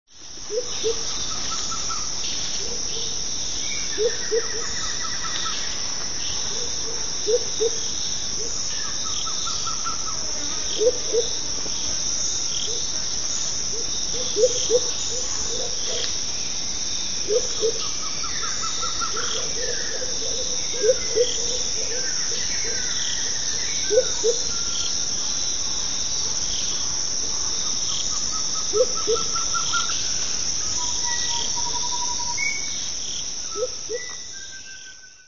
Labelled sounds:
Lesson's Motmot (Momotus lessonii)
- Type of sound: song
- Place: El Chocoyero, Ticuantepe, Managua, Nicaragua
- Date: 2003-06-13
- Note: 2-3 birds communicating